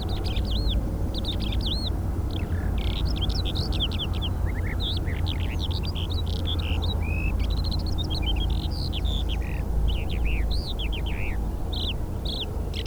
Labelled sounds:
Calandra Lark (Melanocorypha calandra)
- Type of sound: song